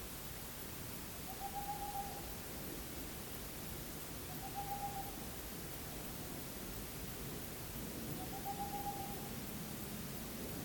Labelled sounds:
Boreal Owl (Aegolius funereus)